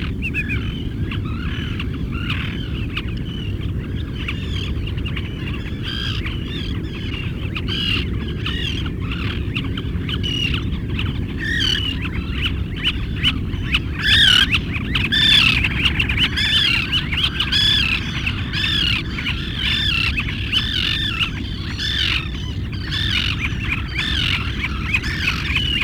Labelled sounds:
Semipalmated Plover (Charadrius semipalmatus)
- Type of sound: call